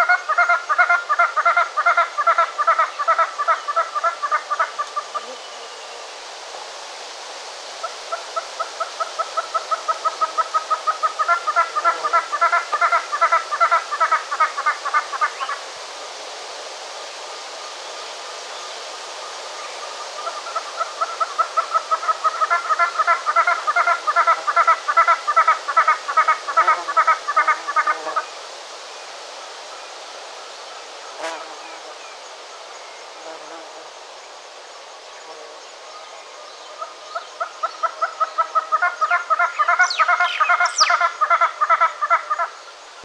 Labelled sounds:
Southern Red-billed Hornbill (Tockus rufirostris)
- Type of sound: song